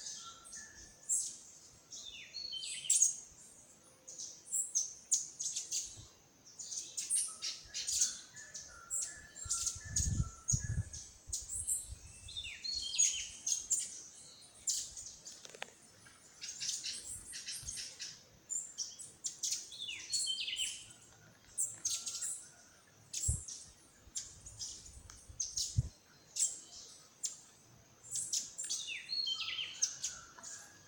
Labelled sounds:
Tawny-crested Tanager (Tachyphonus delatrii)
- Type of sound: song